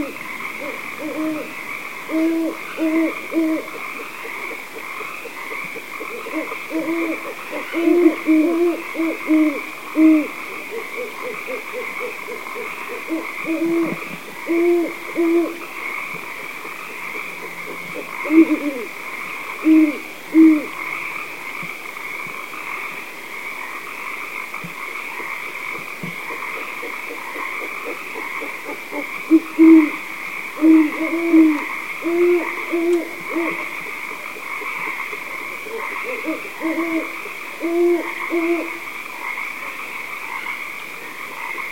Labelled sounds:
Great Horned Owl (Bubo virginianus)
- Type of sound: call